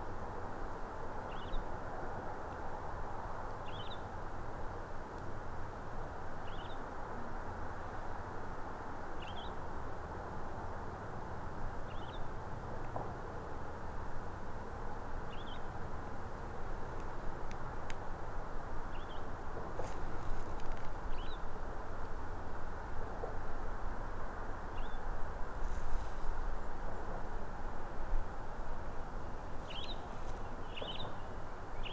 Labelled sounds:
Pine Grosbeak (Pinicola enucleator)